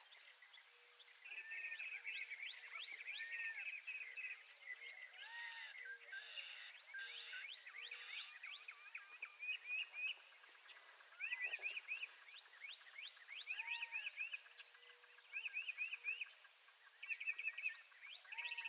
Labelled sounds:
Loggerhead Shrike (Lanius ludovicianus)
- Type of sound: call